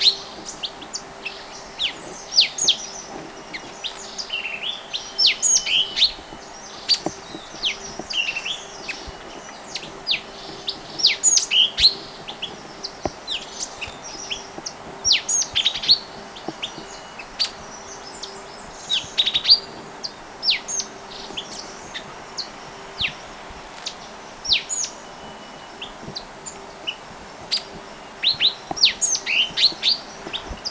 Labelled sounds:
Yellow-cheeked Tit (Machlolophus spilonotus)
- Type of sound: song